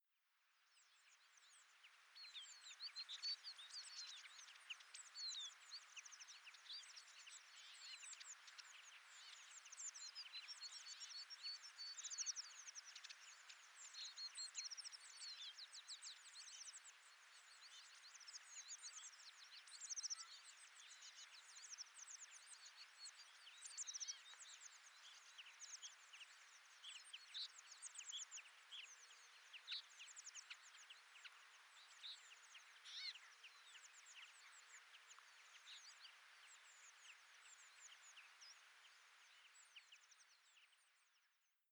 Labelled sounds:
Eurasian Blue Tit (Cyanistes caeruleus)
- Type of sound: call, flight call
- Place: Burgh-Haamstede, Schouwen-Duiveland, Zeeland, Netherlands
- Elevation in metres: 10
- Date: 2021-10-28 11:17